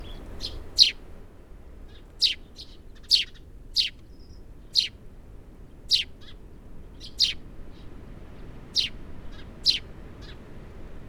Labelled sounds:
Eurasian Tree Sparrow (Passer montanus)
- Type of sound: call
- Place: Ryedale District (near West Lutton), North Yorkshire, England, United Kingdom
- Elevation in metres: 90
- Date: 2014-01-28 07:44
- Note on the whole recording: Tree sparrow calls ... not filtered ... parabolic ... windy